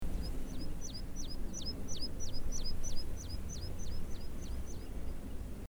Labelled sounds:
Meadow Pipit (Anthus pratensis)
- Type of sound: song
- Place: Dunrossness, Shetland Islands, Scotland, United Kingdom
- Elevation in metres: 0
- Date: 2020-05-30 11:30
- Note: Song from bird breeding in rough grass at edge of marsh